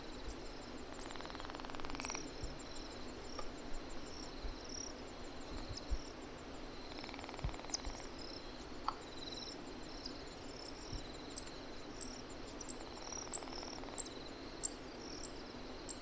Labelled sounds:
Flappet Lark (Mirafra rufocinnamomea)
- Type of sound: song
- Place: Oban, Djambala, Plateaux, Congo (Brazzaville)
- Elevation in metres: 340
- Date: 2023-04-26 09:30